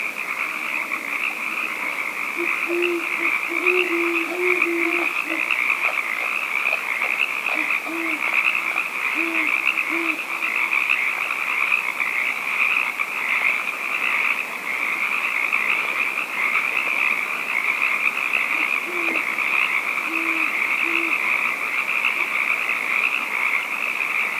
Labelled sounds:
Great Horned Owl (Bubo virginianus)
- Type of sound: song
- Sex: female, male
- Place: San Dimas Canyon, San Gabriel Mountains, Los Angeles County, California, United States
- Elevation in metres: 440
- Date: 2020-02-16 18:07
- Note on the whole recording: Hoots by multiple great horned owls recorded at dusk at a reservoir. Loud mallards, american wigeons, American coots, and chorus frogs are also audible. Equipment: Sony PCM-M10 and a Sennheiser ME67